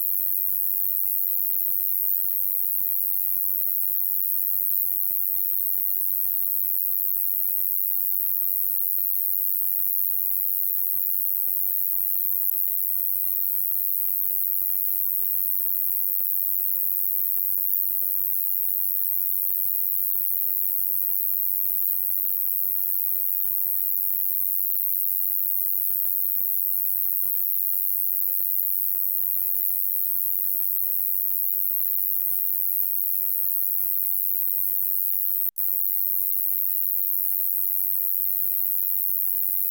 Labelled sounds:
Large Conehead (Ruspolia nitidula)
- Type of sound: calling song